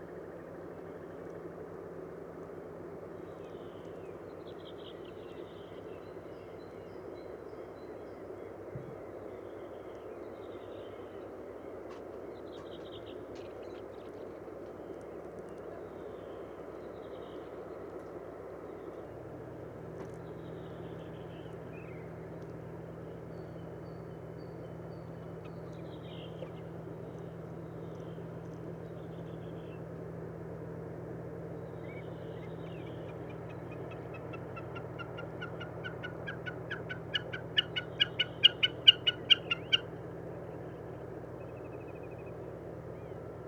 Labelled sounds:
Common Snipe (Gallinago gallinago)